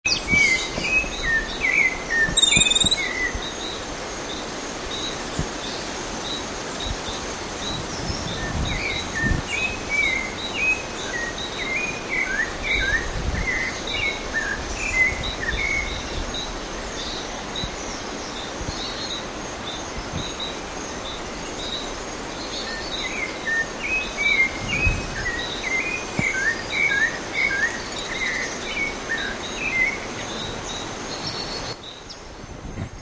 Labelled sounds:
Rufous-bellied Thrush (Turdus rufiventris)
- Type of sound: song
- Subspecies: juensis
- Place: RPPN Serra Bonita, Camacan, Bahia., Brazil
- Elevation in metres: 850
- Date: 2014-01-12 10:30